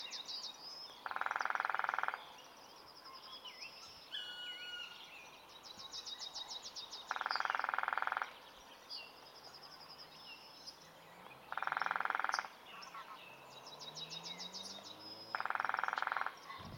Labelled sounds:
Lesser Spotted Woodpecker (Dryobates minor)
- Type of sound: drumming
- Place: Gmina Żnin, żniński, kujawsko-pomorskie, Poland
- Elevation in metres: 100
- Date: 2020-03-19 07:00